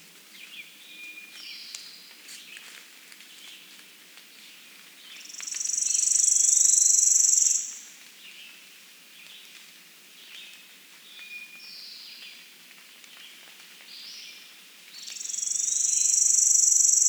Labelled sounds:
Worm-eating Warbler (Helmitheros vermivorum)
- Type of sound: song